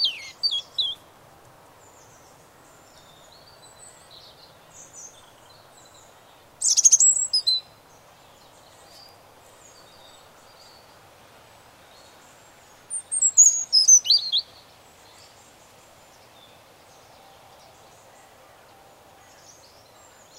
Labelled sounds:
European Robin (Erithacus rubecula)
- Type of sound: song